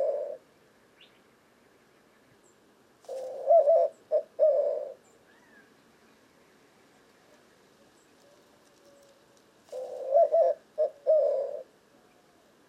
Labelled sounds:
White-winged Dove (Zenaida asiatica)